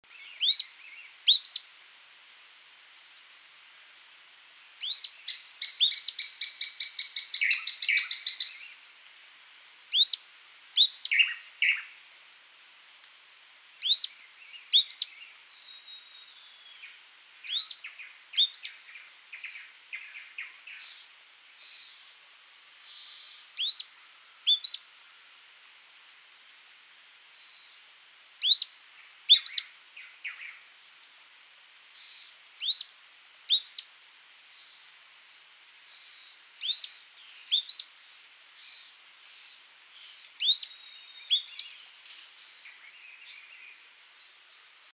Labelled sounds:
Grey-bellied Spinetail (Synallaxis cinerascens)
- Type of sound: song
- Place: Road to Pedra do Baú, Campos do Jordão, SP, Brazil
- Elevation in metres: 1700
- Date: 2002-04-03 07:39